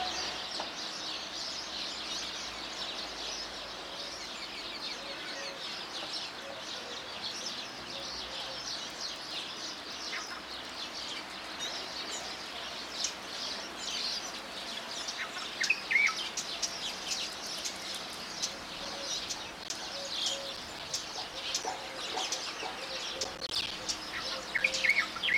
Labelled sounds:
Cape Verde Warbler (Acrocephalus brevipennis)
- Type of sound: song